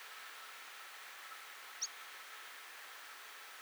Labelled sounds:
Black Redstart (Phoenicurus ochruros)